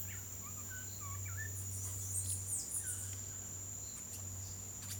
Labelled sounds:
Black-cheeked Ant Tanager (Habia atrimaxillaris)
- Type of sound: song
- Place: Bahía Drake, Provincia de Puntarenas, Costa Rica
- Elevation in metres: 60
- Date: 2015-12-26 08:23
- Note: Singing from dense middle storey of forest edge. Bird wearing metal ring on right tarsus